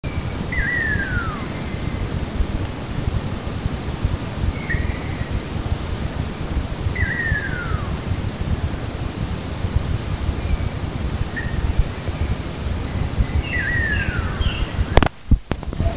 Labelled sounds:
Great Eared Nightjar (Lyncornis macrotis)
- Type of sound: call
- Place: Hamut Camp, Cagayan Province, Luzon, Philippines
- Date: 1994-01-03
- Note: bird calling at night